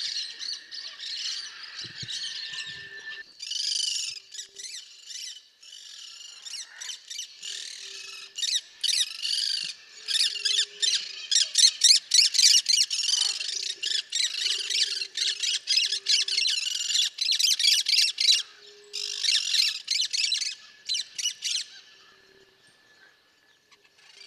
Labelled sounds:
Cliff Parakeet (Myiopsitta luchsi)
- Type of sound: call